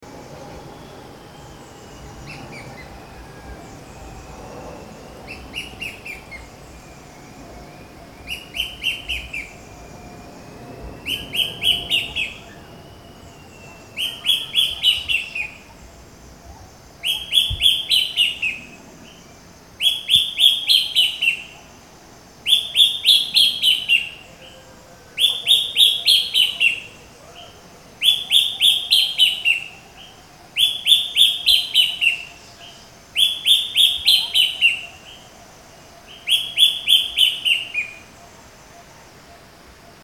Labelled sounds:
Philippine Hawk-Cuckoo (Hierococcyx pectoralis)
- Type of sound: call
- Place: Tabunan, Cebu, Philippines
- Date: 2001-01-02
- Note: bird calling. Often split as Phillippine Hawk-cuckoo